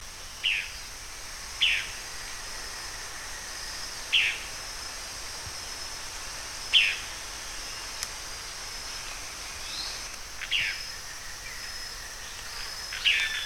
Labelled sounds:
Three-striped Flycatcher (Conopias trivirgatus)
- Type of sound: call
- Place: Intervales National Park, Sao Paulo, Brazil
- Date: 2004-08-07 09:15
- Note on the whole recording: ID certainty 100%. (Archiv. tape 332 side B track 32 seq. A)